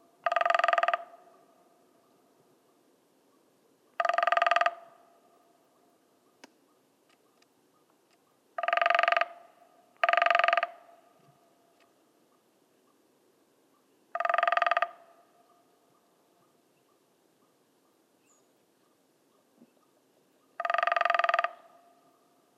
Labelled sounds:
Arizona Woodpecker (Leuconotopicus arizonae)
- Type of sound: drumming